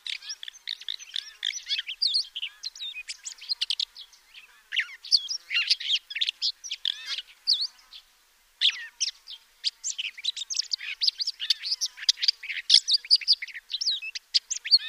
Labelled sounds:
Red-tailed Shrike (Lanius phoenicuroides)
- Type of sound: song